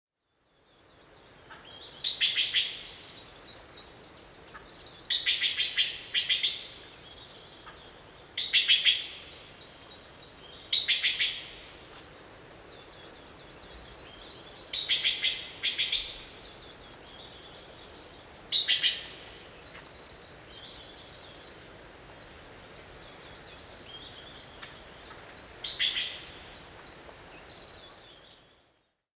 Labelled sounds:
Yellow-billed Blue Magpie (Urocissa flavirostris)
- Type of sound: call
- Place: near Mangengoth, Helambu region, Nepal
- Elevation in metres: 3300
- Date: 2023-03-08 08:00